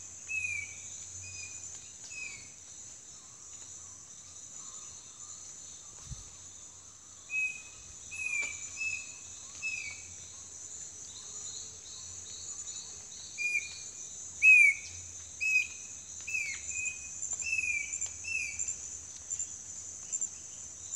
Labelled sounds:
Chestnut-backed Antbird (Poliocrania exsul)
- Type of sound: call